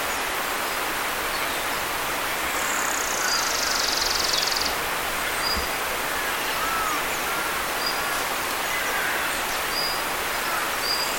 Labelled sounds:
Buff-barred Warbler (Phylloscopus pulcher)
- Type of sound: song
- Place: Bei Zha Forest Reserve, Qinghai, China
- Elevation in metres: 4000
- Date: 2014-07-09 09:30